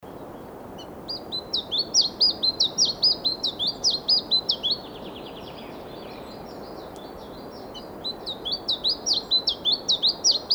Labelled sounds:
Common Chiffchaff (Phylloscopus collybita)
- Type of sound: song
- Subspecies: tristis
- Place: Dzhukey, Kazakhstan
- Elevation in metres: 398
- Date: 2011-05-06 17:25